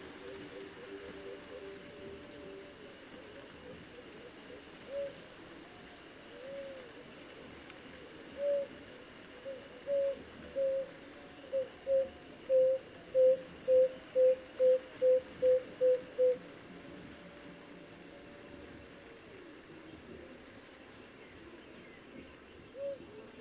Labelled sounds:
Blue-spotted Wood Dove (Turtur afer)
- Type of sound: song